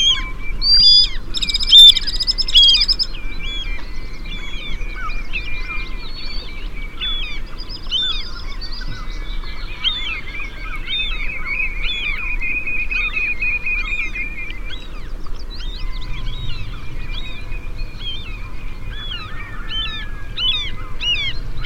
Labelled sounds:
Common Sandpiper (Actitis hypoleucos)